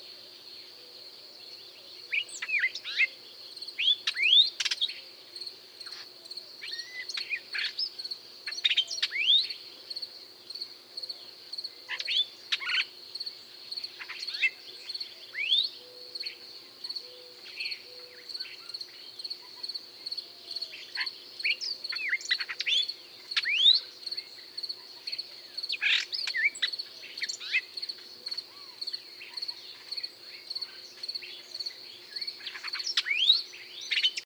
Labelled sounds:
Hooded Oriole (Icterus cucullatus)
- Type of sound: dawn song